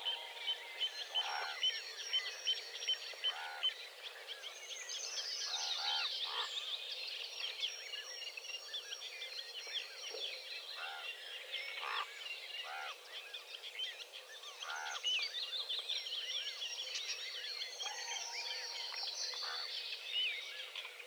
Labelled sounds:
Northern Raven (Corvus corax)
- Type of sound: call